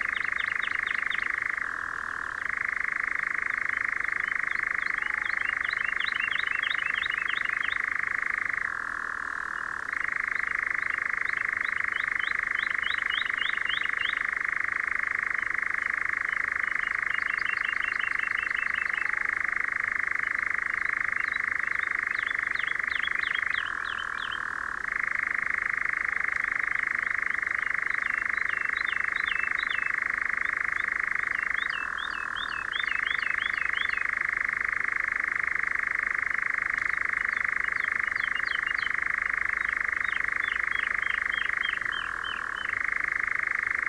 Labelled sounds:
European Nightjar (Caprimulgus europaeus)
- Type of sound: song